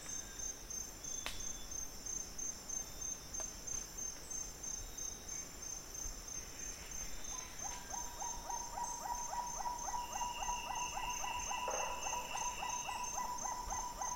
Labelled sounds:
Black-tailed Trogon (Trogon melanurus)
- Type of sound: song